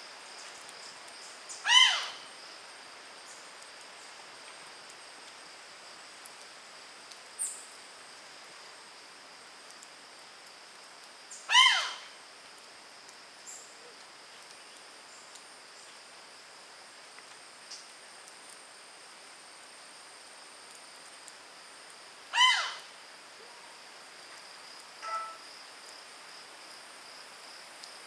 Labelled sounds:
Guianan Cock-of-the-rock (Rupicola rupicola)